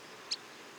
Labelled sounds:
Sanderling (Calidris alba)
- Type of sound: bubble call, flight call
- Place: Lège-Cap-Ferret, Gironde, Nouvelle-Aquitaine, France
- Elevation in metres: 10
- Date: 2019-10-21 09:00